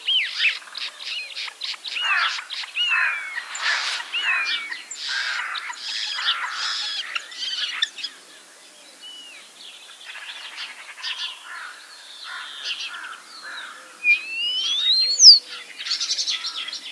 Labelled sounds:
Common Starling (Sturnus vulgaris)